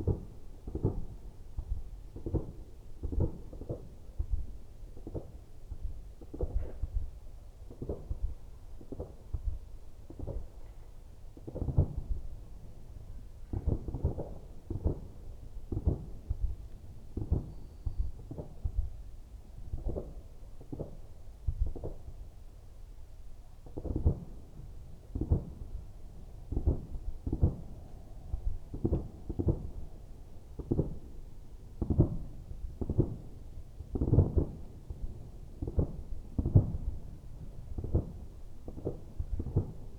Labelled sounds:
Tawny Owl (Strix aluco)
- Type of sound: call